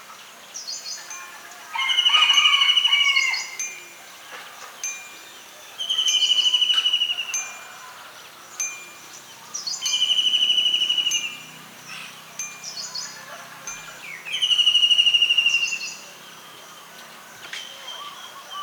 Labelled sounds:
White-throated Kingfisher (Halcyon smyrnensis)
- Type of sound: song